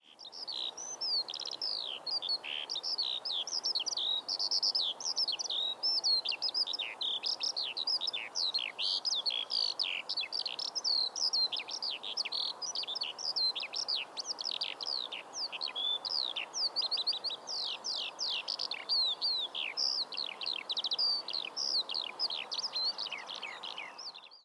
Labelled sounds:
Eurasian Skylark (Alauda arvensis)
- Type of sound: song
- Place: Buttsbury, Essex, England, United Kingdom
- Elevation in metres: 50
- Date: 2019-04-20 07:00
- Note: Flying above a field of oil see rape